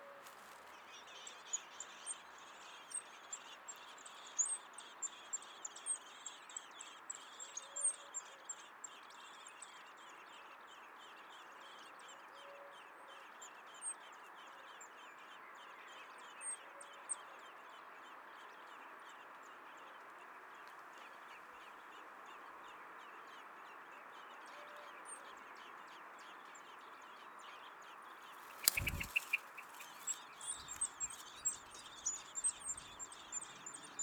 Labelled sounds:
Common Blackbird (Turdus merula)
- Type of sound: begging call
- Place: Frankfurt am Main, Germany
- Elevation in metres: 120
- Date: 2024-04-17 16:46